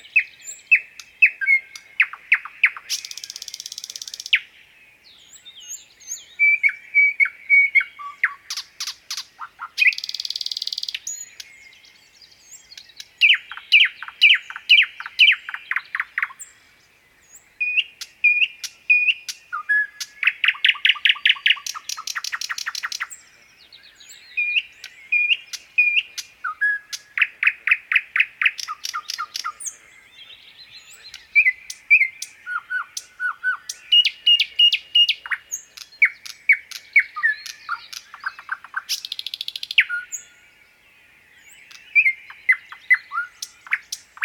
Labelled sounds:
Thrush Nightingale (Luscinia luscinia)
- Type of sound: song